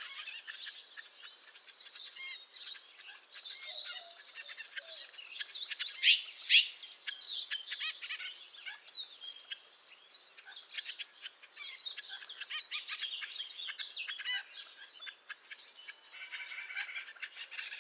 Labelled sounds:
White-breasted Nuthatch (Sitta carolinensis)